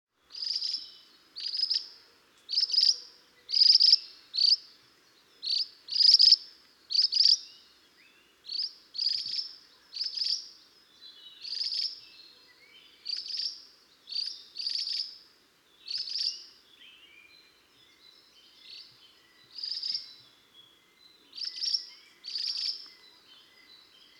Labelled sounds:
Ashy Minivet (Pericrocotus divaricatus)